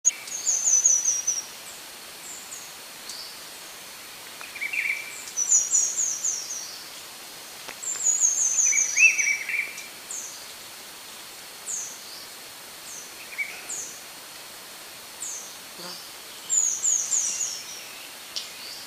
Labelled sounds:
Pin-tailed Manakin (Ilicura militaris)
- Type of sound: song
- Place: Viçosa, Minas Gerais, Brazil
- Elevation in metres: 800
- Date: 2012-06-07 08:30